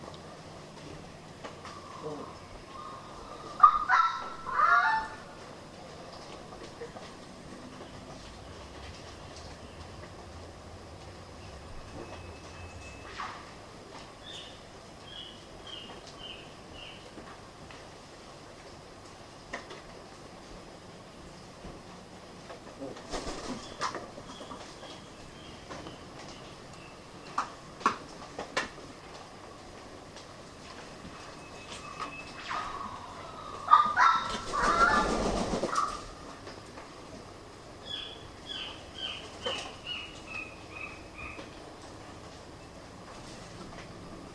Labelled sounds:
Orange-footed Scrubfowl (Megapodius reinwardt)
- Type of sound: call
- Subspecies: castanonotus
- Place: Cassowary House, Kuranda, Queensland, Australia
- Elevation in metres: 360
- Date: 2016-10-15 07:30
- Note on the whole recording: Two birds, one close by the veranda, the other off in the forest, calling to each other, probably the pair separated and keeping in contact